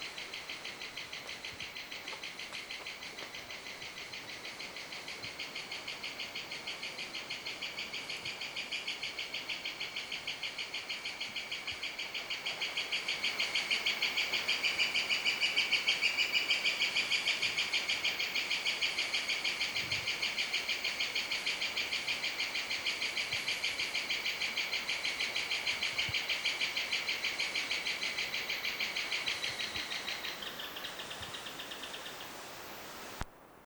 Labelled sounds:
Tawny-winged Woodcreeper (Dendrocincla anabatina)
- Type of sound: song